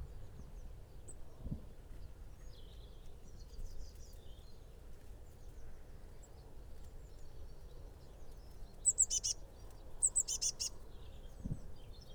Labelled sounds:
Eurasian Blue Tit (Cyanistes caeruleus)